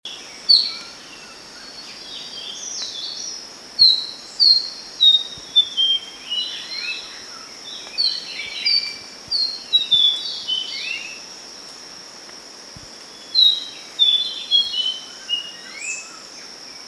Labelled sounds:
Peleng Fantail (Rhipidura habibiei)
- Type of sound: call, song
- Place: Kokolomboi, Peleng - site 2 above village, Indonesia
- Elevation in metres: 900
- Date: 2009-03-27 00:00